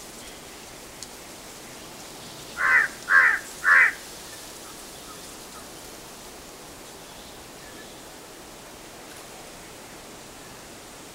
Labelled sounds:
Indian Jungle Crow (Corvus culminatus)
- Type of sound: call